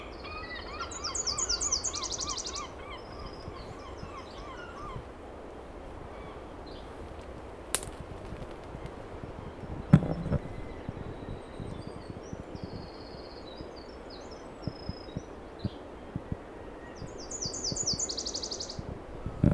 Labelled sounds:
Nashville Warbler (Leiothlypis ruficapilla)
- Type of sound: song
- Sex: male
- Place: Bon Portage Island (near Shag Harbour), Shelburne County, Nova Scotia, Canada
- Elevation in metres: 0
- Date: 2016-06-23 07:14
- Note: Recorded on Bon Portage Island. Zoom H2n